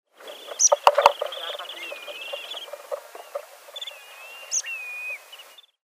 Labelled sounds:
Water Pipit (Anthus spinoletta)
- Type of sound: flight call
- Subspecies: coutellii
- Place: Barr al Hikman, Oman
- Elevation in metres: 0
- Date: 2012-11-15 11:45